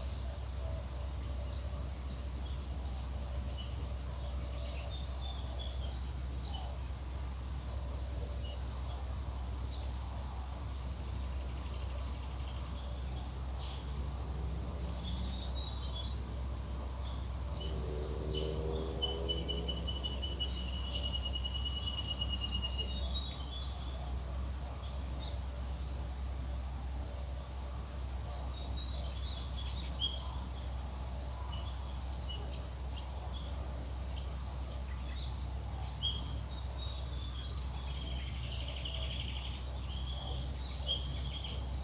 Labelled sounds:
Red-backed Fairywren (Malurus melanocephalus)
- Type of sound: call